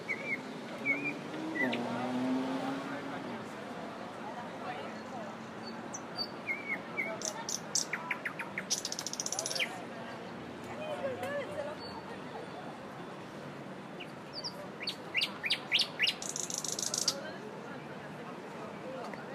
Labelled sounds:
Thrush Nightingale (Luscinia luscinia)
- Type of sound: song